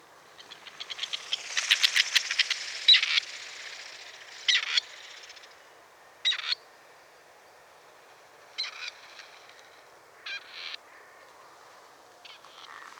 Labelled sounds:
Grey Partridge (Perdix perdix)
- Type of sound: call, flight call
- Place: Davron, Yvelines, Île-de-France, France
- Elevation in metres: 110
- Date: 2021-09-11 07:30